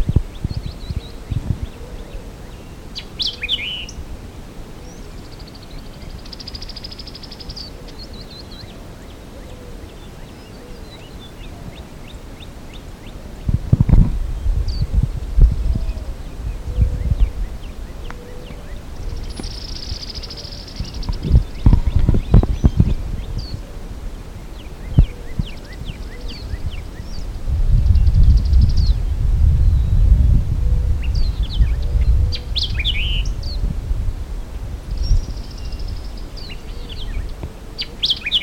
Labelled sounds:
White-eyed Vireo (Vireo griseus)
- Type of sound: song